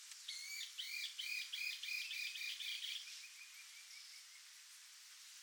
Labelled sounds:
Narrow-billed Woodcreeper (Lepidocolaptes angustirostris)
- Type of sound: duet, song
- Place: Parque Ecologico do Tiete, Guarulhos, São Paulo, Brazil
- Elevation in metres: 750
- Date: 2016-11-10 14:20